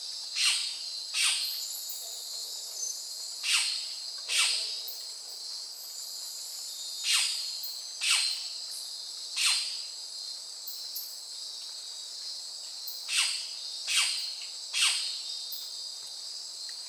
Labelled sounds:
Barred Owlet-nightjar (Aegotheles bennettii)
- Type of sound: Calls